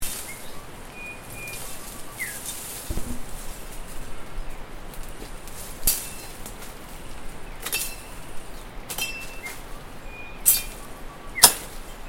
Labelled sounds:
Antioquia Wren (Thryophilus sernai)
- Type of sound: song
- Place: Liborina, Antioquia, Colombia
- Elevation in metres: 440
- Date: 2017-06-19 16:00